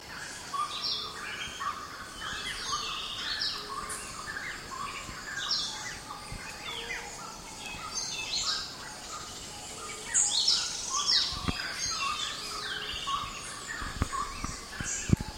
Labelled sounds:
Grey-cowled Wood Rail (Aramides cajaneus)
- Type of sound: song
- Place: Parque Nacional Yacambú, Lara, Venezuela
- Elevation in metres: 1800
- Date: 2011-09-01 09:30
- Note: A second cut of a same bird